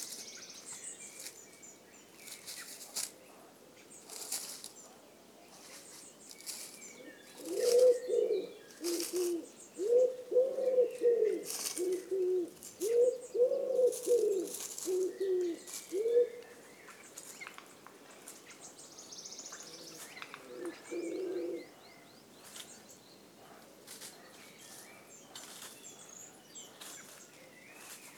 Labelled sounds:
Common Wood Pigeon (Columba palumbus)
- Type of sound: song